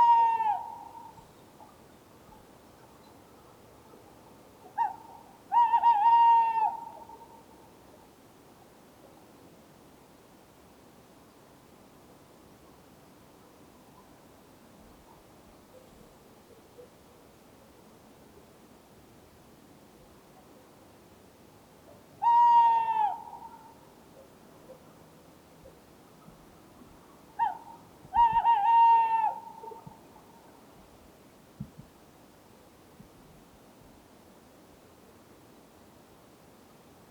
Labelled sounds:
Tawny Owl (Strix aluco)
- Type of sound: song